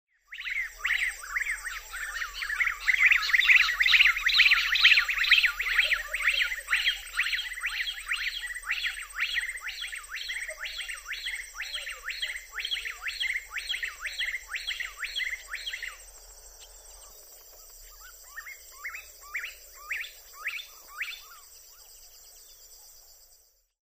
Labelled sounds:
Stone Partridge (Ptilopachus petrosus)
- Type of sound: song
- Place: Pian Upe National Park, Uganda
- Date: 2022-06-13 17:30
- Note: Song at dusk